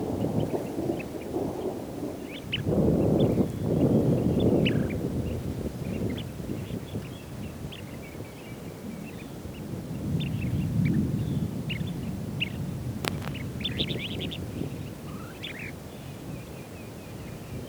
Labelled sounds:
Kentish Plover (Charadrius alexandrinus)
- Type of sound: call
- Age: adult
- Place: Ulukışla, Aksaray Merkez, Aksaray, Turkey
- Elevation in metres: 900
- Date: 2023-05-07 14:00